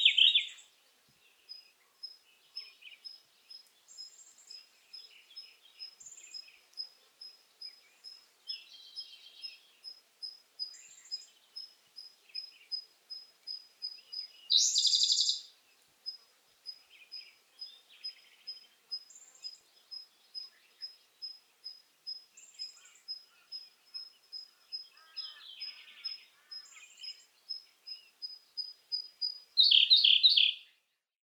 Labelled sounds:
Siberian Blue Robin (Larvivora cyane)
- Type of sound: song